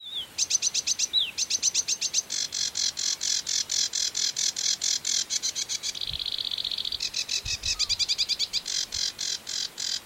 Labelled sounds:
Sedge Warbler (Acrocephalus schoenobaenus)
- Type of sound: song
- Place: Jausa, Hiiumaa vald, Hiiu maakond, Estonia
- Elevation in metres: 0
- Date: 2018-06-02 06:30